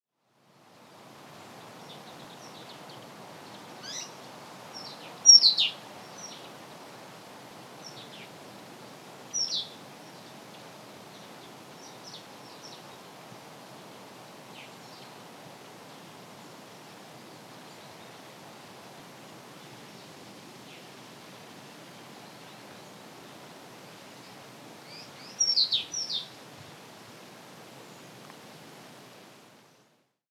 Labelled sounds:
Whiskered Yuhina (Yuhina flavicollis)
- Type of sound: song
- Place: Shivapuri National Park, Kathmandu, Bagmati Province, Nepal
- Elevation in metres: 2400
- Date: 2023-03-14 10:30